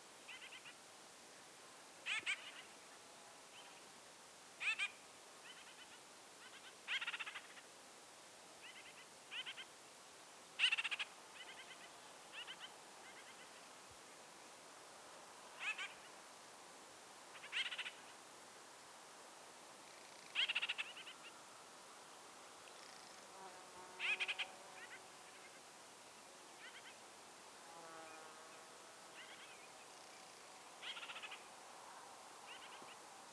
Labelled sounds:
White-winged Grosbeak (Mycerobas carnipes)
- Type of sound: call